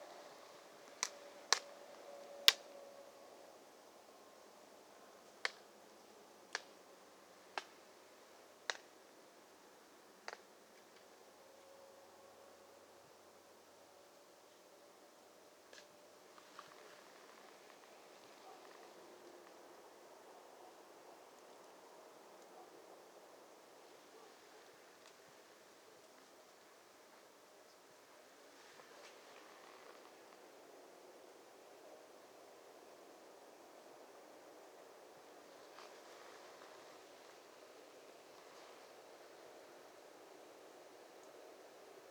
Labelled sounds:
Long-eared Owl (Asio otus)
- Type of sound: flight call, wing clapping
- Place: Villepreux, Yvelines, Île-de-France, France
- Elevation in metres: 80
- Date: 2020-04-01 02:30